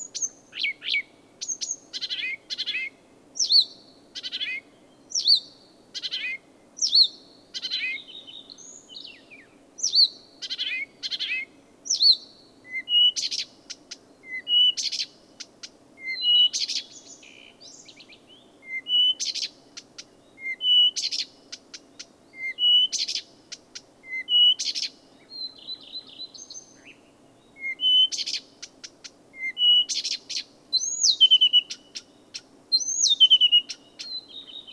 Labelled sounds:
Blyth's Reed Warbler (Acrocephalus dumetorum)